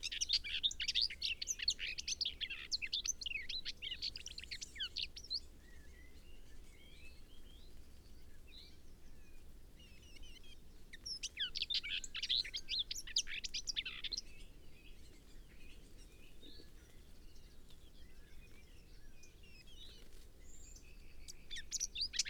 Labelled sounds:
Common Whitethroat (Curruca communis)
- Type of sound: song